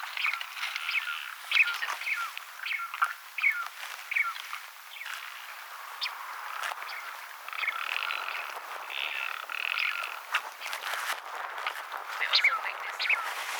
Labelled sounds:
Falkland Steamer Duck (Tachyeres brachypterus)
- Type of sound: call
- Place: West Point Island, Falkland Islands, United Kingdom
- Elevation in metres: 10
- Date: 2019-02-19 10:00
- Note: Natural calls of a female-male pair about 5 meters away, close to shore, both paddling and steaming together